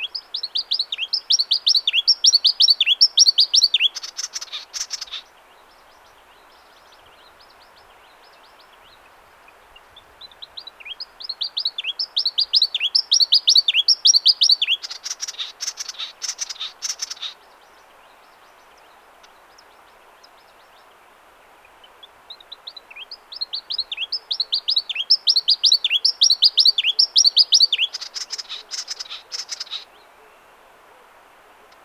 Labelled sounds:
Victorin's Warbler (Cryptillas victorini)
- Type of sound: song